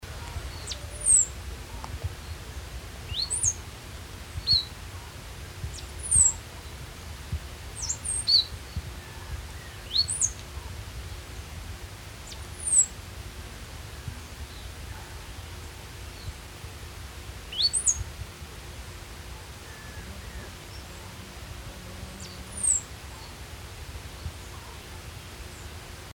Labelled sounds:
Grey-browed Brushfinch (Arremon assimilis)
- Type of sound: song
- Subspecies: nigrifrons
- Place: Azuay: upper Yunguilla Valley, Ecuador
- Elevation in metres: 1650
- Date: 2009-03-09